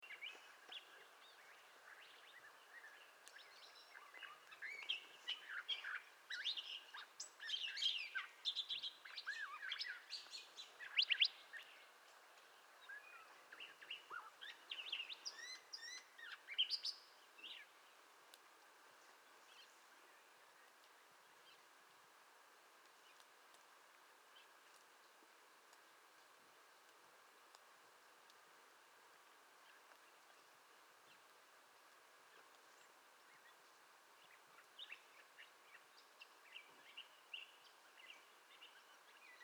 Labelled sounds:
Curve-billed Thrasher (Toxostoma curvirostre)
- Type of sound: dawn song, imitation
- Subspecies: celsum
- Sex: male
- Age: adult
- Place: Portal, Arizona, United States
- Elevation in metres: 1400
- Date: 2022-12-06 06:31
- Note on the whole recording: same birds as at dawn recently (XC777267 and XC777266), continued dawn singing competition; the probable intruder was in a new location, in the mesquites near the traditional nest yucca, from which song eventually came; primary bird in this recording seemed to be adjusting its volume; cont. unsettled relationships in the thrasher world here; may be some Cactus Wren imitation in the song of one thrasher (I did not hear a real Cactus Wren); some long gaps, but also some good material, e.g., in several minutes after 5:55; this song at dawn much longer than the typical short, loud, rich dawn singing